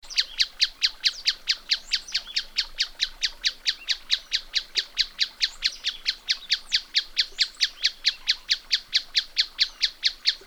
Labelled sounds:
Mouse-colored Tapaculo (Scytalopus speluncae)
- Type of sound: song
- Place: Alto Caparaó, Espírito Santo, Brazil
- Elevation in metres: 2600
- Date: 2016-09-23 06:30